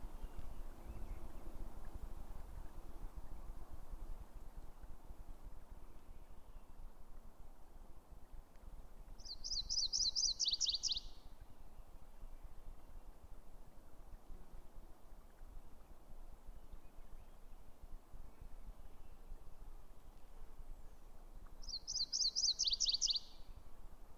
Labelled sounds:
MacGillivray's Warbler (Geothlypis tolmiei)
- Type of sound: song